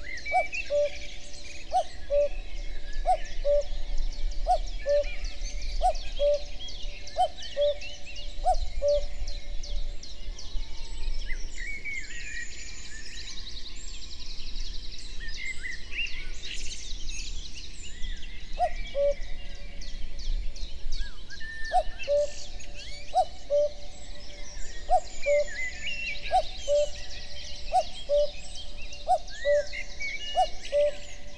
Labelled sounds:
Common Cuckoo (Cuculus canorus)
- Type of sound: song